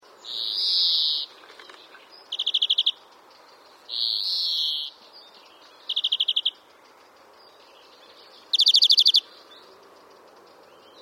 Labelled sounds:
European Greenfinch (Chloris chloris)
- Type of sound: call, song
- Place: Plans de la Vinya nova, Collbató, Catalunya, Spain
- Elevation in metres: 440
- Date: 2013-07-22 08:21